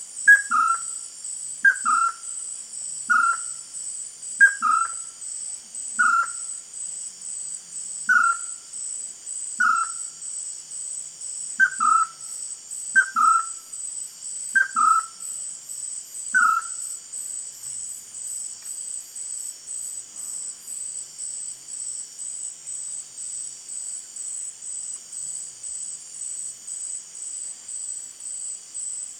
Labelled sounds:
Chestnut-headed Crake (Rufirallus castaneiceps)
- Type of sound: song